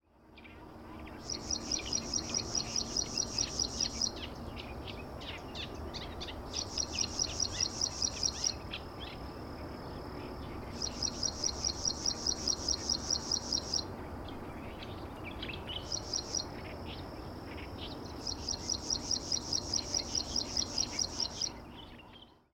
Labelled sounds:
Delicate Prinia (Prinia lepida)
- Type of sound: song
- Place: Ain al-Fayda, Abu Dhabi, United Arab Emirates
- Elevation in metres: 220
- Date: 2021-02-16 08:00